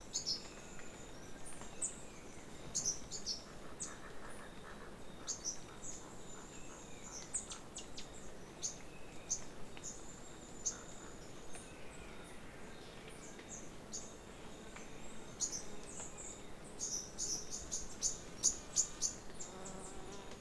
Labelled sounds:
Russet-crowned Warbler (Myiothlypis coronata)
- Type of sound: call
- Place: Ibague, Tolima, Colombia
- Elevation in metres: 2400
- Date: 2023-03-15 09:30